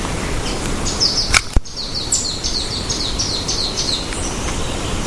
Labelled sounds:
Orange-bellied Antwren (Terenura sicki)
- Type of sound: song
- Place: Timbaúba, Pernambuco, Brazil
- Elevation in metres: 440
- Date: 2012-04-21 10:25